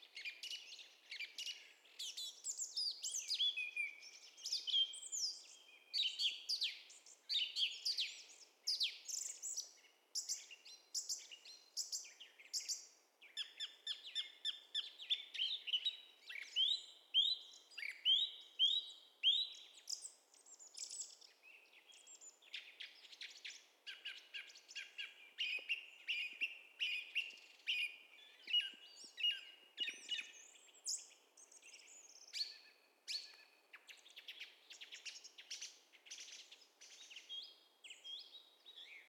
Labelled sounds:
Song Thrush (Turdus philomelos)